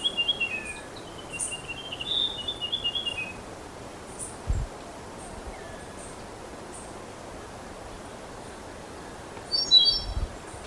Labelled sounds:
Andean Solitaire (Myadestes ralloides)
- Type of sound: song